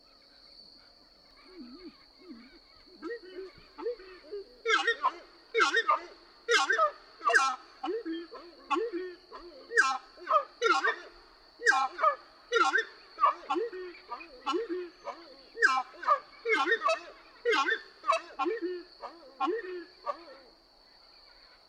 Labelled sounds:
Horned Screamer (Anhima cornuta)
- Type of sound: song
- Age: adult
- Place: Xinguara, Xinguara, Pará, Brazil
- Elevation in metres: 240
- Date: 2018-07-14 07:17